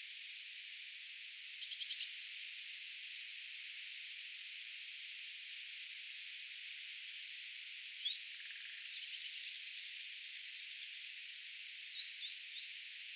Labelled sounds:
Eurasian Blue Tit (Cyanistes caeruleus)